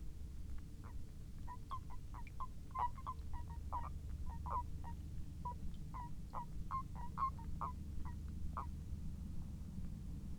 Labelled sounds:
Common Toad (Bufo bufo)
- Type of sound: advertisement call